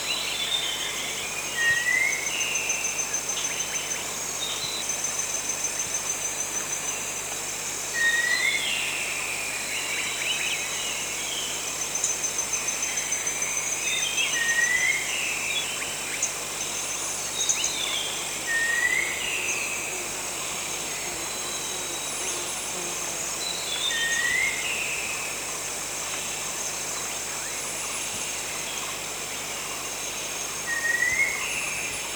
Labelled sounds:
Marbled Wren-Babbler (Turdinus marmoratus)
- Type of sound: song
- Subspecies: grandior
- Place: Peninsular Malaysia (near Kuala Kubu Baru), Selangor, Malaysia
- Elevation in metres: 800
- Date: 1988-04-04 09:00
- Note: Far down below the road on steep slope, in undergrowth of rattans and bananas